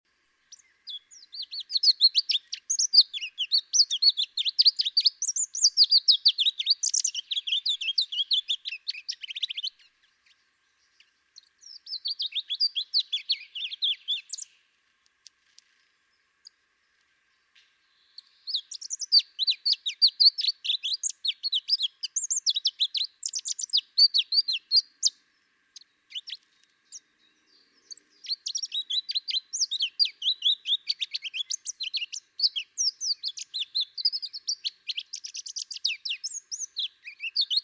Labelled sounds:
Pallas's Leaf Warbler (Phylloscopus proregulus)
- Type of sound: song
- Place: Habo Ljung, Skåne, Sweden
- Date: 2008-04-12